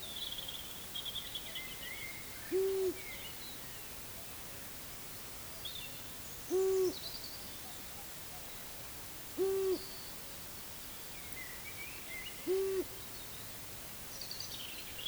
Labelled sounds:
Long-eared Owl (Asio otus)
- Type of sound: song